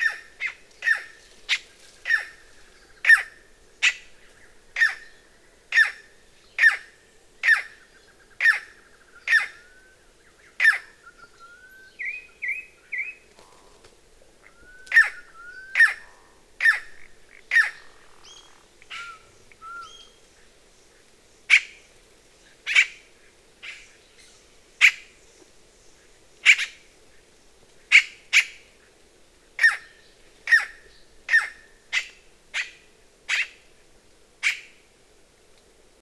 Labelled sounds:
Scarlet-throated Tanager (Compsothraupis loricata)